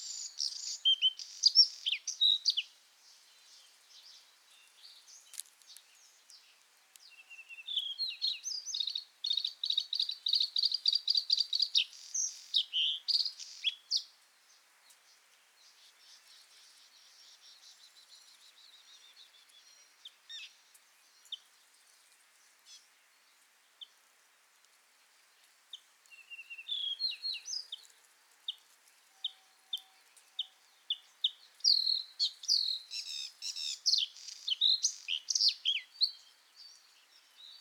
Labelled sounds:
Bluethroat (Luscinia svecica)
- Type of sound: song